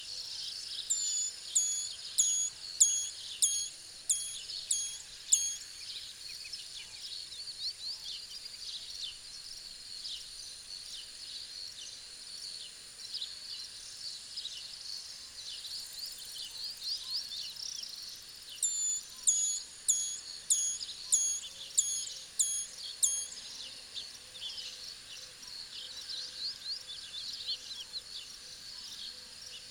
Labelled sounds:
Violet-crowned Hummingbird (Leucolia violiceps)
- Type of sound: song
- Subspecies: ellioti
- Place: Privanzas Los Mochis Ahome, Sinaloa, Mexico
- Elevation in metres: 10
- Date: 2019-07-31 07:00